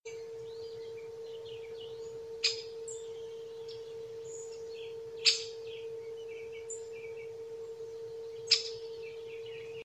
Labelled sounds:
Great Spotted Woodpecker (Dendrocopos major)
- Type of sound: call
- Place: Ludwigsburg (near Schwieberdingen), Stuttgart, Baden-Württemberg, Germany
- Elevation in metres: 260
- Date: 2021-07-10 07:00